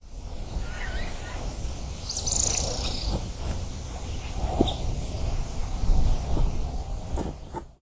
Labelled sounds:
Straneck's Tyrannulet (Serpophaga griseicapilla)
- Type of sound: song
- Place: Rincón de los Ciervos, Departamento de Artigas, Uruguay
- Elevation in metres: 60
- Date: 2020-06-01 09:00